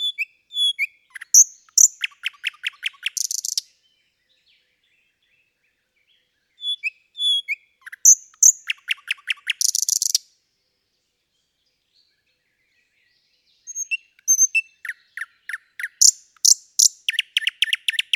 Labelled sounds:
Thrush Nightingale (Luscinia luscinia)
- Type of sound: song